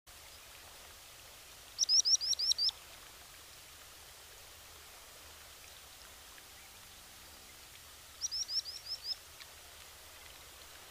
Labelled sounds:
Common Sandpiper (Actitis hypoleucos)
- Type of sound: call
- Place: salinas de bonanza, sanlúcar de barrameda, cádiz, andalucía, Spain
- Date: 2016-08-07
- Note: Grabación obtenida por audiotrampeo en un cristalizador de salinas